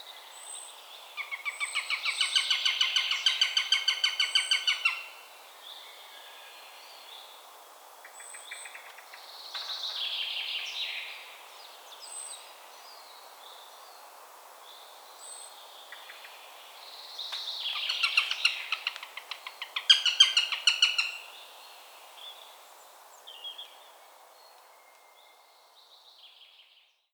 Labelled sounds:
Eurasian Sparrowhawk (Accipiter nisus)
- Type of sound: alarm call